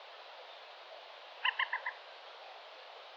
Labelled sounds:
Common Moorhen (Gallinula chloropus)
- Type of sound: nocturnal flight call
- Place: Fontaine-le-Comte, Vienne, Nouvelle-Aquitaine, France
- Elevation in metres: 140
- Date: 2020-04-12 23:04
- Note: Recorded with Zoom SGH-6 + Zoom F1